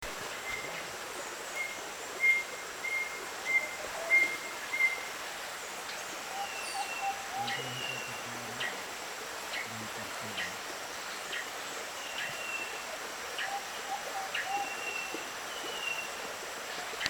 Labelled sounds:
Stripe-breasted Wren (Cantorchilus thoracicus)
- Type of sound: call
- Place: Olancho Department, Honduras
- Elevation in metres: 190
- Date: 2017-02-09 09:30